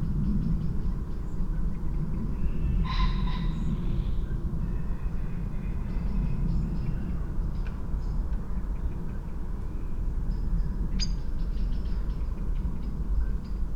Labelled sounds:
Common Pheasant (Phasianus colchicus)